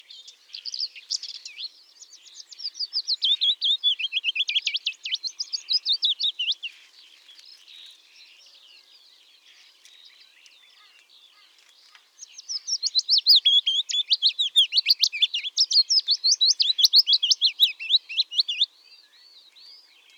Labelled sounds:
Willow Warbler (Phylloscopus trochilus)
- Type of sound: hesitating song, song
- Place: Davron, Yvelines, Île-de-France, France
- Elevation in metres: 110
- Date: 2020-04-25 07:00